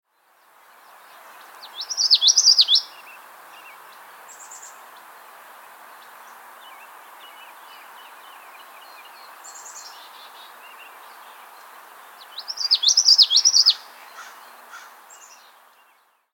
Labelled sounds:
Common Yellowthroat (Geothlypis trichas)
- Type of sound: song
- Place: Powderhorn Park, Minneapolis, Hennepin, Minnesota, United States
- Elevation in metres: 250
- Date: 2012-05-21 06:30